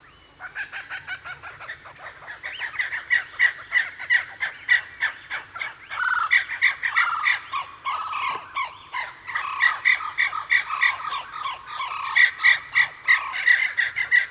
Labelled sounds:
Blue-winged Kookaburra (Dacelo leachii)
- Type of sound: song
- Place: Mareeba Wetland Reserve, Queensland, Australia
- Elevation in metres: 400
- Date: 2009-09-08 08:00